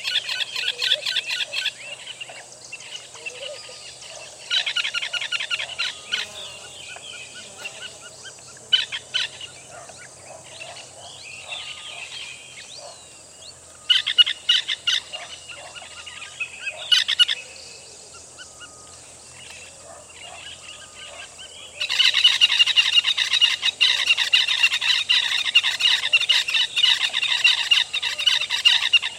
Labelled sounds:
Red-billed Buffalo Weaver (Bubalornis niger)
- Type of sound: song